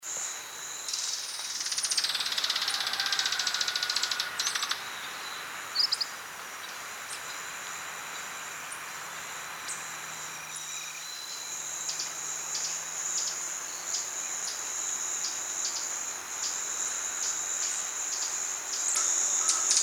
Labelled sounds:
Crimson Topaz (Topaza pella)
- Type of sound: call
- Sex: female, male
- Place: Presidente Figueiredo. Lages Ecological Park, Brazil
- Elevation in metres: 120
- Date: 2001-07-05 06:00
- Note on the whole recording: Pair feeding at flowering bush